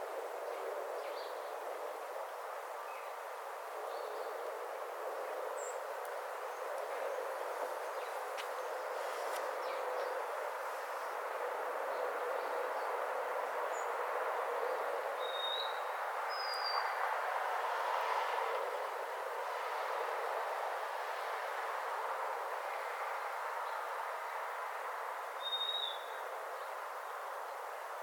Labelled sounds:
Hermit Thrush (Catharus guttatus)